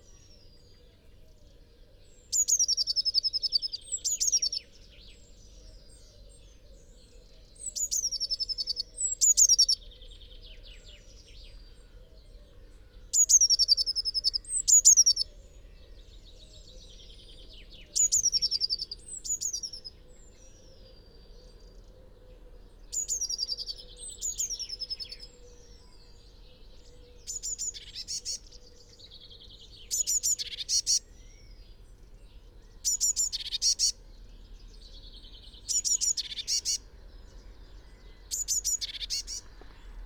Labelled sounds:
Eurasian Blue Tit (Cyanistes caeruleus)